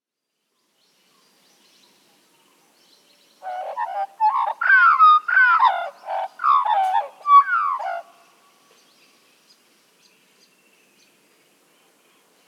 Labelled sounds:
Australian Magpie (Gymnorhina tibicen)
- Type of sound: song
- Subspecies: dorsalis
- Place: Tomingley Rd, Dryandra Woodland, Western Australia, Australia
- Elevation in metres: 340
- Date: 2017-07-25 18:00